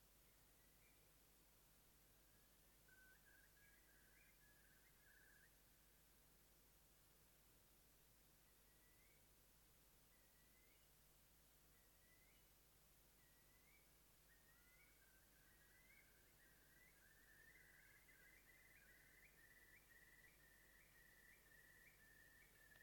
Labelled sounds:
Eurasian Curlew (Numenius arquata)
- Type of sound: call, song
- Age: adult
- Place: Kinloch, Isle of Rum, Scotland, United Kingdom
- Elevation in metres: 10
- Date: 2021-03-21 05:23